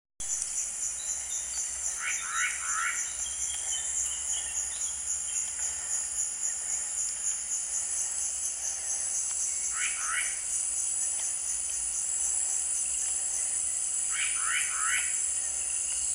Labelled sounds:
Finsch's Rufous Thrush (Stizorhina finschi)
- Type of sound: alarm call
- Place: Parc National de la Forêt du Banco, Abidjan, Ivory Coast
- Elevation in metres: 30
- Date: 2020-06-07 11:00